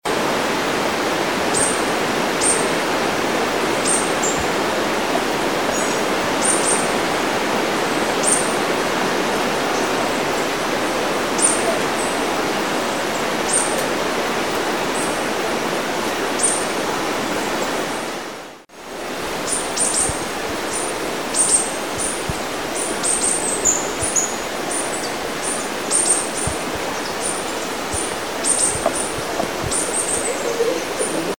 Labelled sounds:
Checker-throated Stipplethroat (Epinecrophylla fulviventris)
- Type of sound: alarm call
- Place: Esmeraldas: Tesoro Escondido, Ecuador
- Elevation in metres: 240
- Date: 2021-02-16 11:05